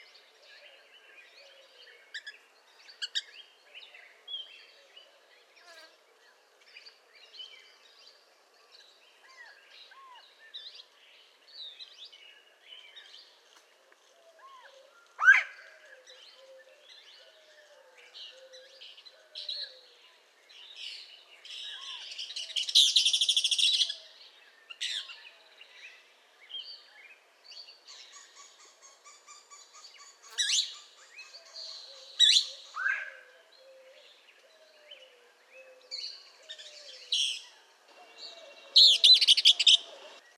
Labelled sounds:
Thick-billed Kingbird (Tyrannus crassirostris)
- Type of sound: call